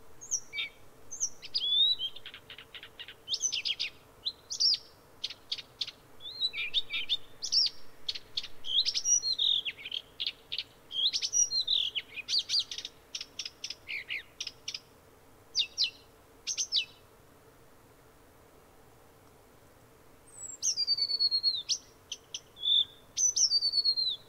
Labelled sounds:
Blyth's Reed Warbler (Acrocephalus dumetorum)